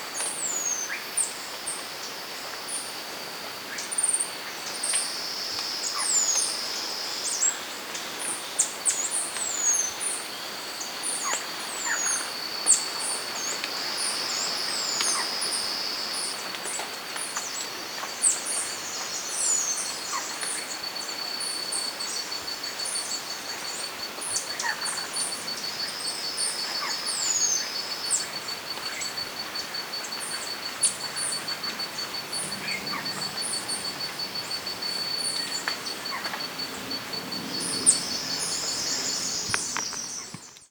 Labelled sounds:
Purplish-mantled Tanager (Iridosornis porphyrocephalus)
- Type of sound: song